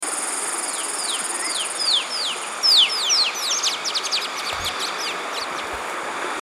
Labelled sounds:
Blackish Cuckooshrike (Edolisoma coerulescens)
- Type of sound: call
- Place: Minuma Valley, Isabela Province, Luzon, Philippines
- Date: 2000-01-03
- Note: short burst of calls from small flock